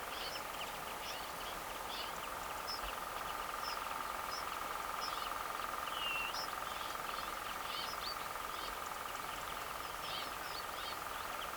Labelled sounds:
Brambling (Fringilla montifringilla)
- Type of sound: flight call, song
- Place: Armorique Natural Regional Park (near Ouessant), Finistère, Bretagne, France
- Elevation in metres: 30
- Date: 2021-11-11 08:00